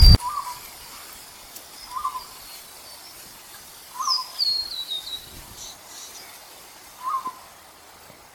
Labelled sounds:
Peaceful Dove (Geopelia placida)
- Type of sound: call
- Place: Bribie island, Australia
- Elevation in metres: 5
- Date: 2009-04-22